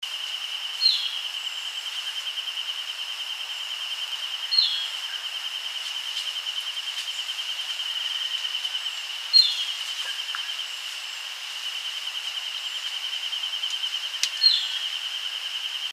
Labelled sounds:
Golden-faced Tyrannulet (Zimmerius chrysops)
- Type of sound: call
- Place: Finca Agroturistica Dulima, LLanitos, Ibague, Tolima, Colombia
- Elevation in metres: 1700
- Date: 2021-10-25 09:13